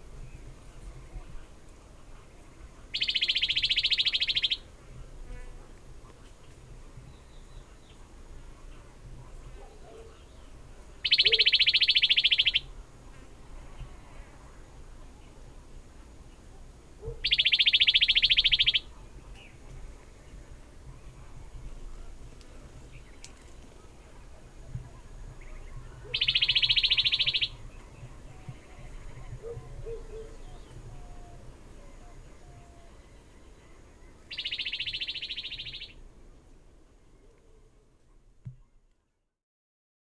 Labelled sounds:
Mangrove Vireo (Vireo pallens)
- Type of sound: call